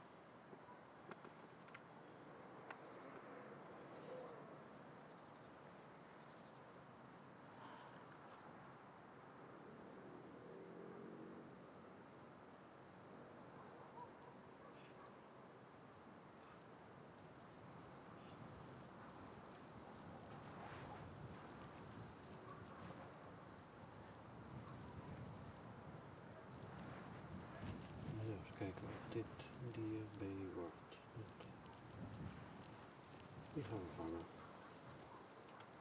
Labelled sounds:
Platycleis intermedia
- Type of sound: calling song